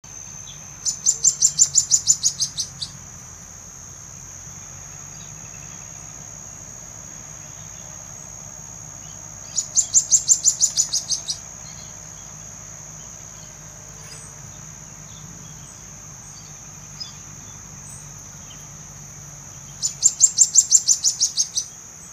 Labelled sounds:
Streaked Xenops (Xenops rutilans)
- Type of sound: song
- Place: Reserva do Setor Sítio de Recreio Caraíbas-Goiânia, Goiás, Brazil
- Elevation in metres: 750
- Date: 2018-05-17 9:25